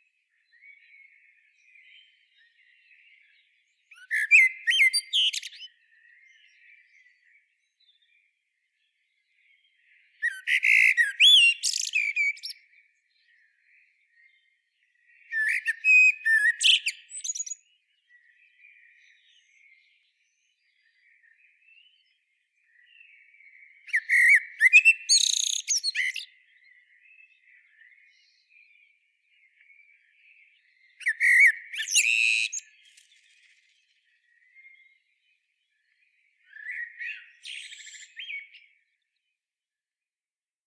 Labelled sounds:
Common Blackbird (Turdus merula)
- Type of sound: song